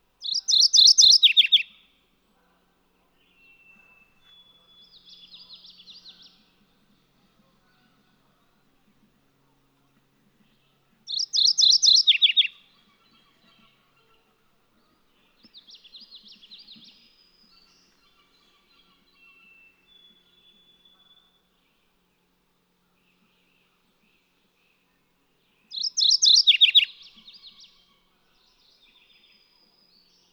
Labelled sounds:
Mourning Warbler (Geothlypis philadelphia)
- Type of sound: song